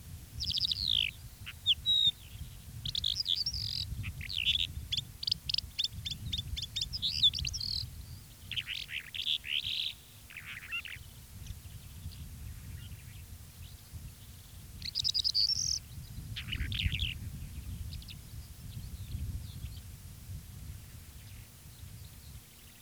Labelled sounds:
Calandra Lark (Melanocorypha calandra)
- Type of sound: song